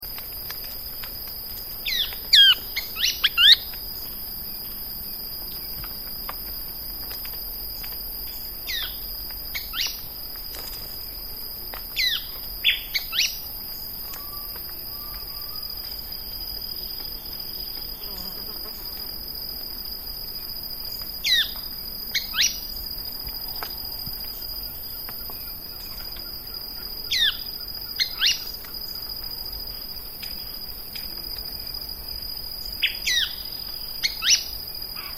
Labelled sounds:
Plain-crowned Spinetail (Synallaxis gujanensis)
- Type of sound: song
- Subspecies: certhiola
- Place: Botanical garden of Santa Cruz, Santa Cruz, Bolivia
- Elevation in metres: 350
- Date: 1994-02-11 8:00